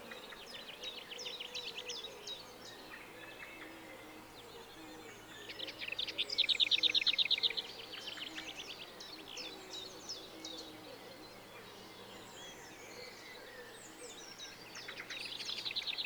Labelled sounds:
Lesser Whitethroat (Curruca curruca)
- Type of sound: song